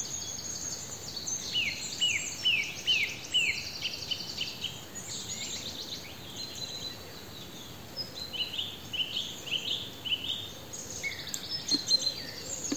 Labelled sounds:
Song Thrush (Turdus philomelos)
- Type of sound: song